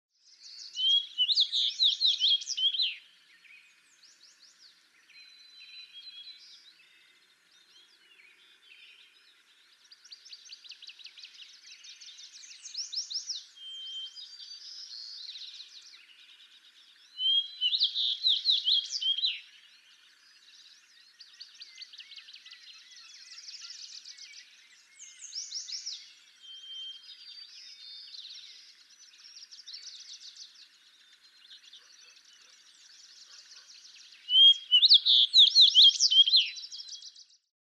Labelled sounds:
Red Fox Sparrow (Passerella iliaca)
- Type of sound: song
- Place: Nome, Nome, Alaska, United States
- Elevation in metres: 10
- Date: 2016-06-01 06:00